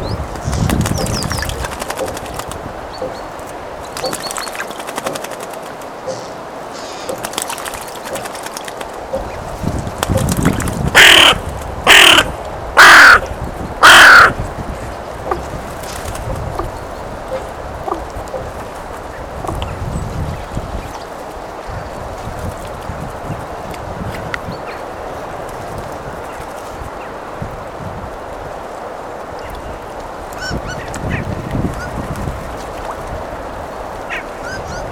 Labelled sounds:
Hooded Crow (Corvus cornix)
- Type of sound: call